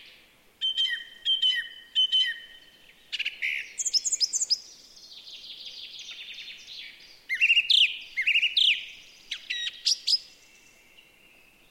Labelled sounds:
Song Thrush (Turdus philomelos)
- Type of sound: song